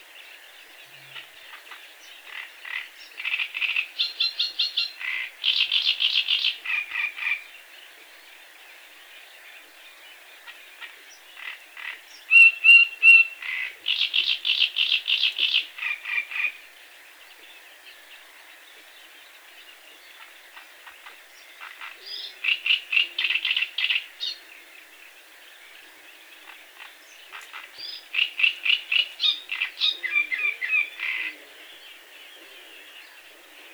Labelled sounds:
Great Reed Warbler (Acrocephalus arundinaceus)
- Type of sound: song